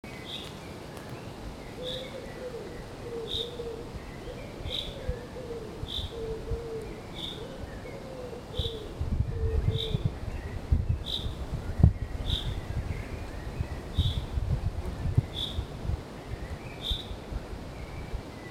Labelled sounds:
Common Chaffinch (Fringilla coelebs)
- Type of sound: call
- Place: Mykolaivs'kyi district, Lviv Oblast, Ukraine
- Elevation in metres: 340
- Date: 2017-05-17 19:00
- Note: leafy forest